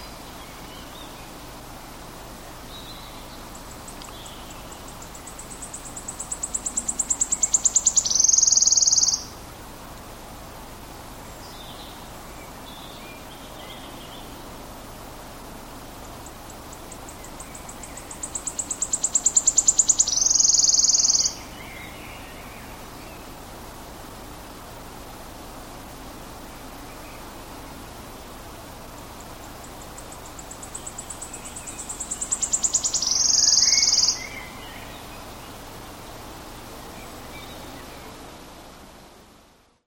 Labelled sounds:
Wood Warbler (Phylloscopus sibilatrix)